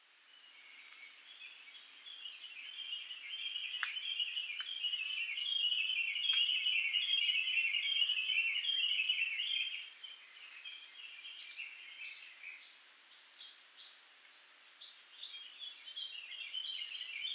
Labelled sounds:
Grey Longbill (Macrosphenus concolor)
- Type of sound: song
- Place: Parc National de la Forêt du Banco, Abidjan, Ivory Coast
- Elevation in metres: 30
- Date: 2017-04-08 09:30